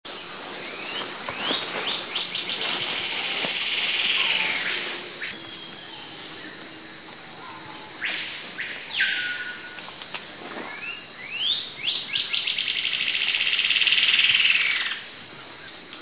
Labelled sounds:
Cinereous Antshrike (Thamnomanes caesius)
- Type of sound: song
- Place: La Selva Lodge, Sucumbios/Napo, Ecuador
- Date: 1996-07-11